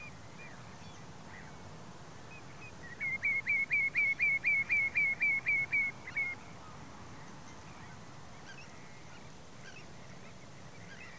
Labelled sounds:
Common Redshank (Tringa totanus)
- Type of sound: song
- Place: Coddstown, Wexford, County Wexford, Ireland
- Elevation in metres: 0
- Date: 2022-04-17 03:00